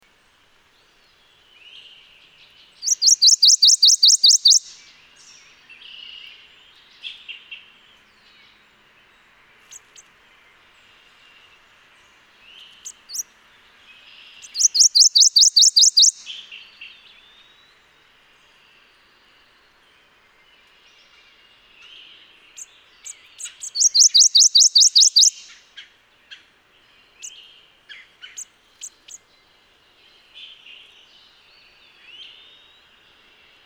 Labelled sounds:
Prothonotary Warbler (Protonotaria citrea)
- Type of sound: call, song
- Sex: male
- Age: adult
- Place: Les Arends Forest Preserve, Kane County, Illinois, United States
- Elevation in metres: 200
- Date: 2020-05-31 06:48
- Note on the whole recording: Foraging in a maple approximately 4 – 5 meters from the microphone